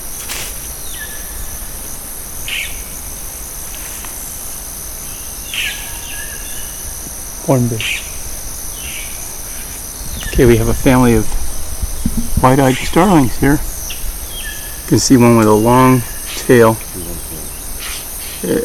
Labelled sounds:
White-eyed Starling (Aplonis brunneicapillus)